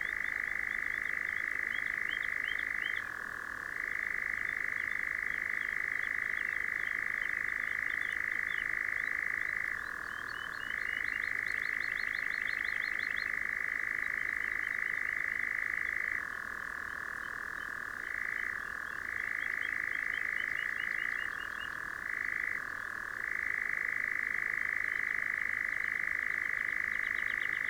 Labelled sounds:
European Nightjar (Caprimulgus europaeus)
- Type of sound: song